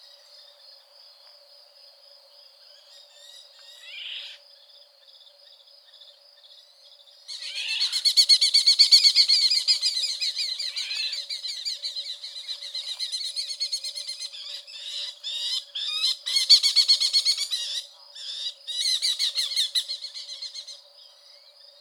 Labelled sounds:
Red-footed Falcon (Falco vespertinus)